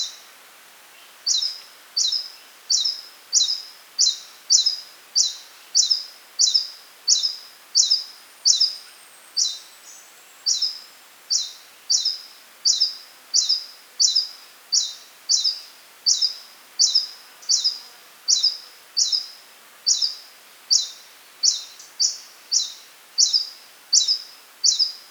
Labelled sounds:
Hume's Leaf Warbler (Phylloscopus humei)
- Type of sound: call